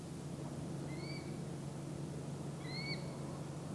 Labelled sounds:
Little Grebe (Tachybaptus ruficollis)
- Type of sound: nocturnal flight call
- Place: Münster, Münster, Nordrhein-Westfalen, Germany
- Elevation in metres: 60
- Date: 2020-04-05 23:40